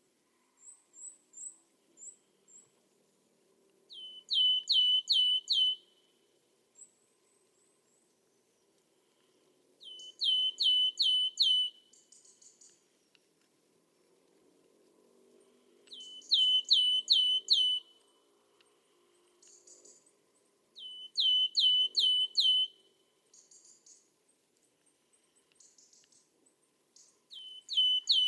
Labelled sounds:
Willow Tit (Poecile montanus)
- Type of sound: song